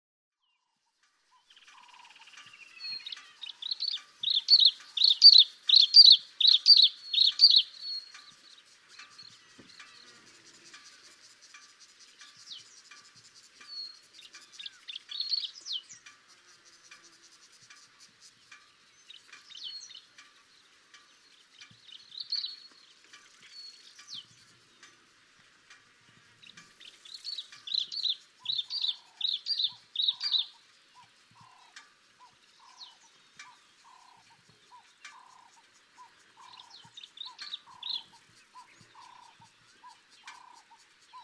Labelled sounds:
Long-billed Crombec (Sylvietta rufescens)
- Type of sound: song
- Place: Punda Maria area, Kruger National Park, Limpopo, South Africa
- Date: 2013-02-08 09:00